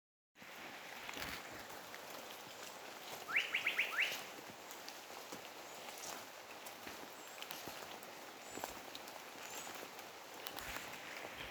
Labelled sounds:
Fülleborn's Boubou (Laniarius fuelleborni)
- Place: west usambara mountain reserve (magamba), Tanzania
- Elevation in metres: 1900
- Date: 2020-04-11 04:30
- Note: it was raining heavily and the bird was calling under thick vegetation